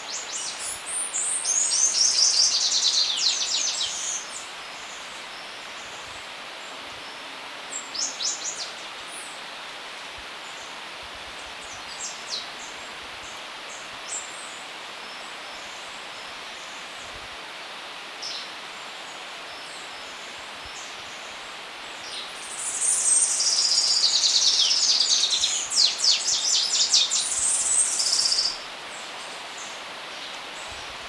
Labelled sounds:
Yellow-headed Brushfinch (Atlapetes flaviceps)
- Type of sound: song